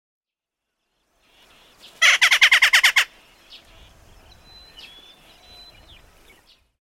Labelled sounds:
Stresemann's Bushcrow (Zavattariornis stresemanni)
- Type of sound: call
- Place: Soda Plain, Ethiopia
- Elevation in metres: 1500
- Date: 2013-04-22 13:00
- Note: Contact calls at nest site